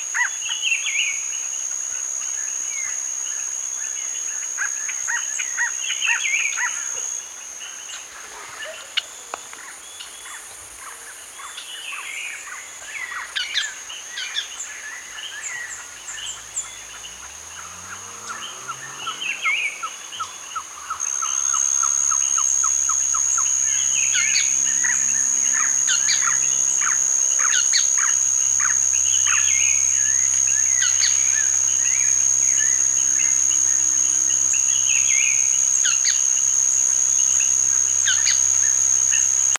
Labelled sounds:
Rio Branco Antbird (Cercomacra carbonaria)
- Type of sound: song